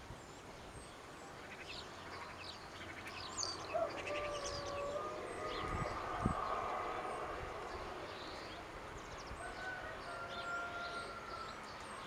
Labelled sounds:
Common Starling (Sturnus vulgaris)
- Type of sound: song